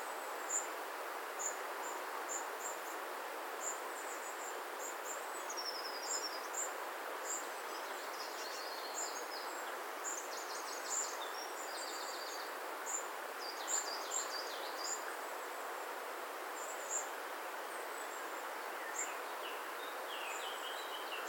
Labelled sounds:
Eurasian Wren (Troglodytes troglodytes)
- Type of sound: begging call